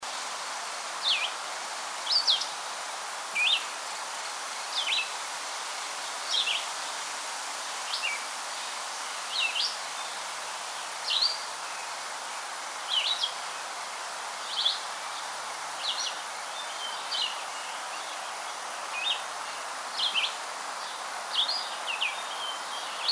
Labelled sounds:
Red-eyed Vireo (Vireo olivaceus)
- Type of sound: song
- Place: Baton Rouge, East B. R. Parish, LA, United States
- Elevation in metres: 10
- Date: 2012-04-11 12:00